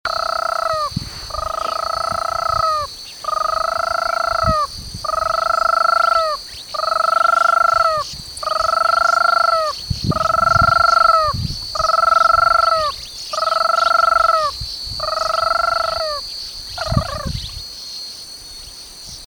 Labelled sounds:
Ash-throated Crake (Mustelirallus albicollis)
- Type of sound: song
- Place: Nepomuceno, Minas Gerais, Brazil
- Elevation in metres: 900
- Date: 2016-10-26 09:27